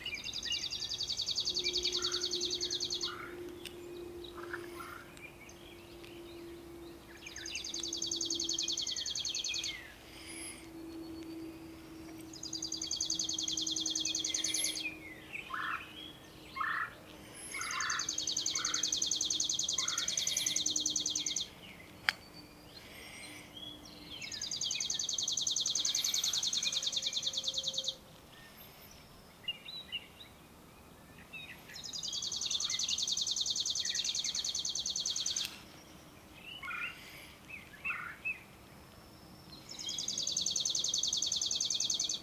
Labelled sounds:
Chipping Sparrow (Spizella passerina)
- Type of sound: song